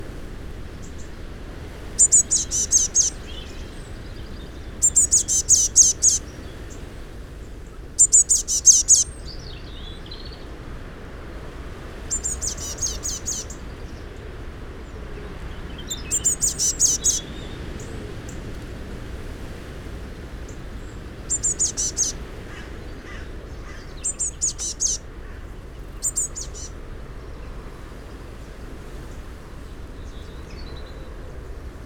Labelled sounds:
Eurasian Blue Tit (Cyanistes caeruleus)
- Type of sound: call
- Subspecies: obscurus
- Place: Ryedale District (near Helperthorpe), North Yorkshire, England, United Kingdom
- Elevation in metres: 80
- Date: 2018-03-23 07:40